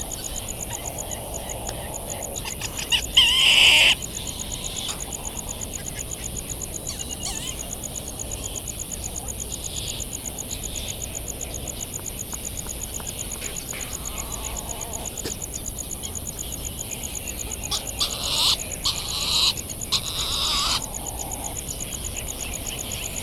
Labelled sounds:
Bonin Petrel (Pterodroma hypoleuca)